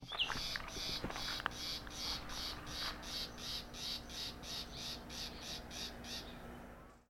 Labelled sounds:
Spotted Palm Thrush (Cichladusa guttata)
- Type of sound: call
- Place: Karatu, Arusha Region, Tanzania
- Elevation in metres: 1300
- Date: 2019-02-12 18:30
- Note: Bird seen, calling from dense cover